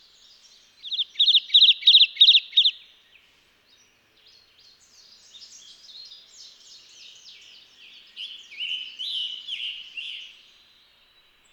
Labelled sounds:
Kentucky Warbler (Geothlypis formosa)
- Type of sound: song